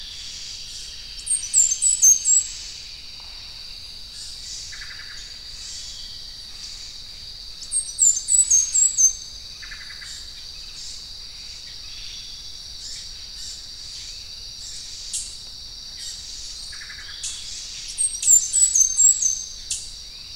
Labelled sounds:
Orange-billed Sparrow (Arremon aurantiirostris)
- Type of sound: song
- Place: Bonampak, Chiapas, Mexico
- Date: 2003-04-10 18:15
- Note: ID certainty 100%. (Archiv. tape 165 side B track 17 seq. A)